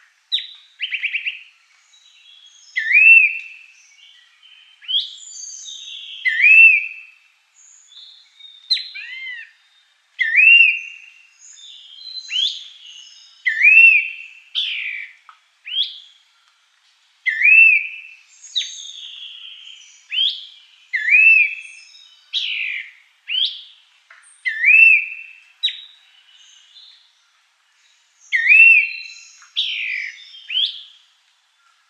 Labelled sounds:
Streaked Wren-Babbler (Gypsophila brevicaudata)
- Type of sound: song